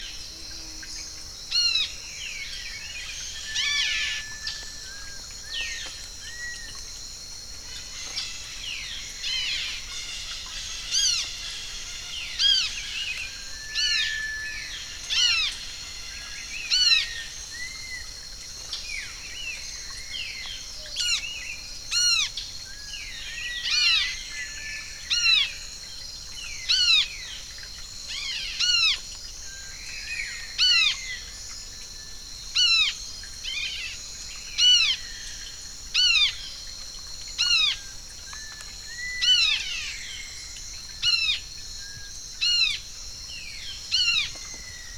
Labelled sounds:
Amazonian Streaked Antwren (Myrmotherula multostriata)
- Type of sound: call
- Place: Carajás, Salobo area, Pará, Brazil
- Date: 2005-01-14 09:00
- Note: ID certainty 100%. (Archiv. tape 354 side A track 7 seq. B)